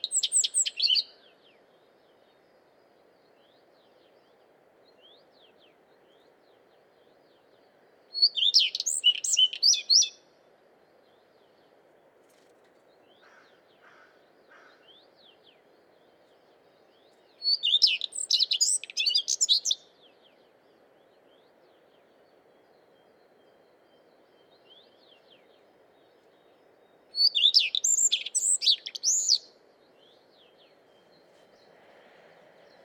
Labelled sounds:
Common Redstart (Phoenicurus phoenicurus)